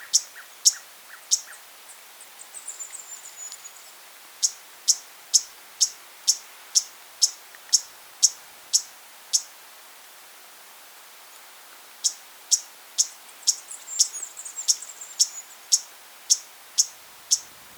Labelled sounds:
Sparkling Violetear (Colibri coruscans)
- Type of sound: call, song
- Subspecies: coruscans
- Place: Laguna de Cujcocha, Imbabura, Ecuador
- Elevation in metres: 3100
- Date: 2012-03-27 12:59
- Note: song/call